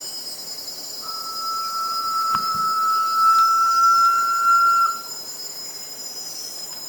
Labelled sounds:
Garnet Pitta (Erythropitta granatina)
- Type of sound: song
- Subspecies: granatina
- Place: Gunung Mulu NP, Sarawak, Borneo, Malaysia
- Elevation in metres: 100
- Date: 2009-08-09 20:23